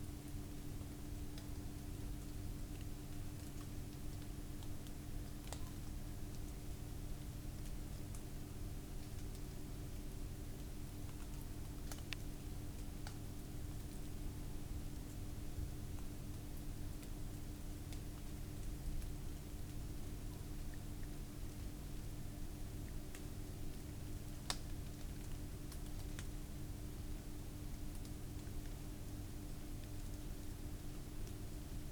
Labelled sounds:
Tawny Owl (Strix aluco)
- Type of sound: call